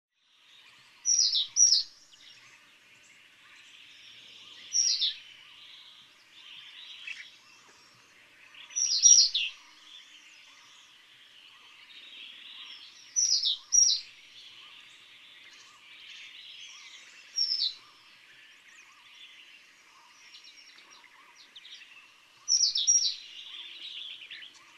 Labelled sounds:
Whiskered Yuhina (Yuhina flavicollis)
- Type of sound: call
- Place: Shilong - Cherrapunjee rd, Meghalaya, India
- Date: 2018-03-27 06:15